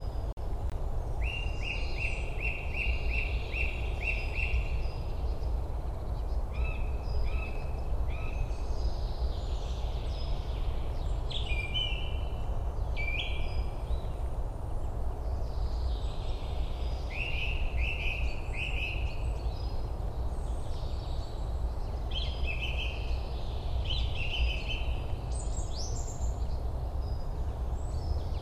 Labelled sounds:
Song Thrush (Turdus philomelos)
- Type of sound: song
- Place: Dahme-Spreewald (near Heidesee), Brandenburg, Germany
- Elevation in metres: 60
- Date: 2014-03-27 06:52